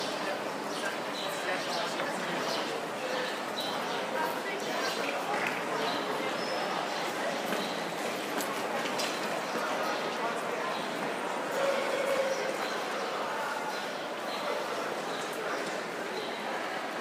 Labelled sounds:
House Sparrow (Passer domesticus)
- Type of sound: call
- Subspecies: domesticus
- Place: Paris, Paris, Île-de-France, France
- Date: 2016-03-23 13:00